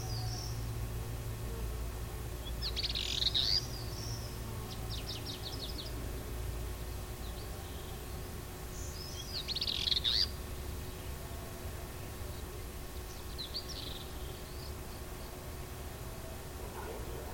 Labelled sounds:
Black Redstart (Phoenicurus ochruros)
- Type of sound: song